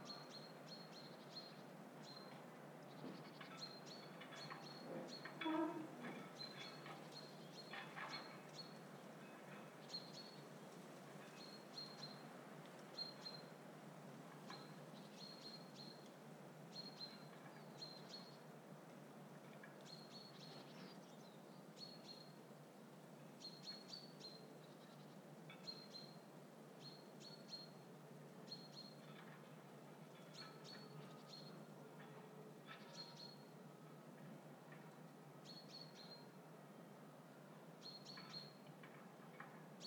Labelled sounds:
Common Chaffinch (Fringilla coelebs)
- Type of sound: call